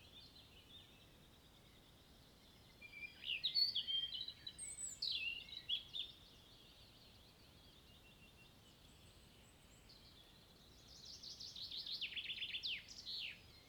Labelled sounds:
European Robin (Erithacus rubecula)
- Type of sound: song